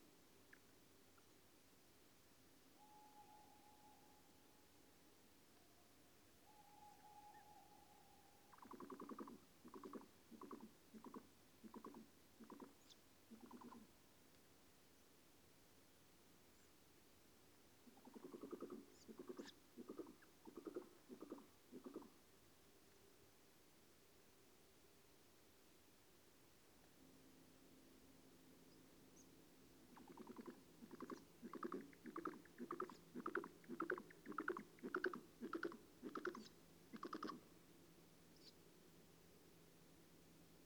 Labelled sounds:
Great Grey Owl (Strix nebulosa)
- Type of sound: call